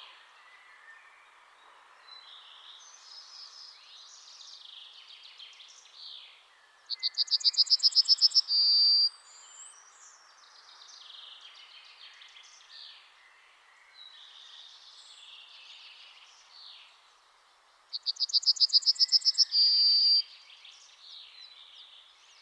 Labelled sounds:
Yellowhammer (Emberiza citrinella)
- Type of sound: song